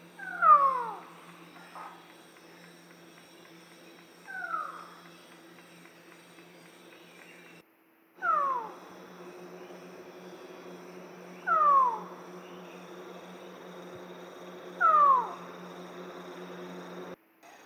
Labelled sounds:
Collared Forest Falcon (Micrastur semitorquatus)